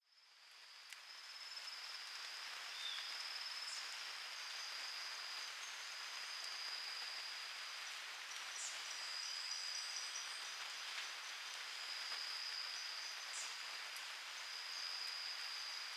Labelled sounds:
Ochre-breasted Antpitta (Grallaricula flavirostris)
- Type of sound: call
- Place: Reserva Natural río Ñambí, Vereda el Barro, Altaquer, Barbacoas, Nariño., Colombia
- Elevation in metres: 1400
- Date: 2014-01-24 16:13
- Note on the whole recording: Distance: 25 m to mic. ID accurancy: 100%. Habitat: Understory of low montane rain forest. Code: NAMBI _1404. TASCAM DR 100 MKII with Sennheiser ME 66